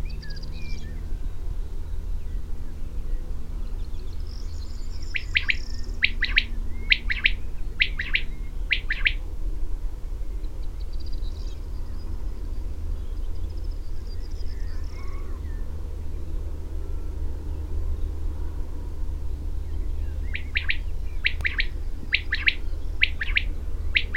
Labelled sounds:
Common Quail (Coturnix coturnix)
- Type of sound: call